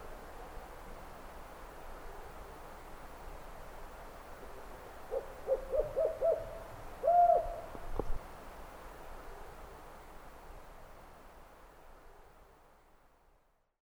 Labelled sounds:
Rufous-banded Owl (Strix albitarsis)
- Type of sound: song